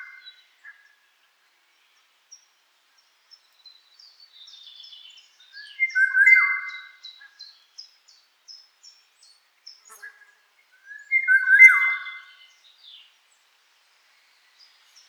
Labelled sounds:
Eurasian Golden Oriole (Oriolus oriolus)